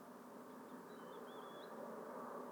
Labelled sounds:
Green Sandpiper (Tringa ochropus)
- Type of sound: nocturnal flight call
- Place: Karlstad, Karlstad, Värmlands län, Sweden
- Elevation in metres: 60
- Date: 2021-04-20 01:45